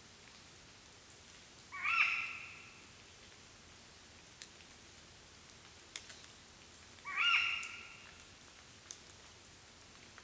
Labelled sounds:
Tawny Owl (Strix aluco)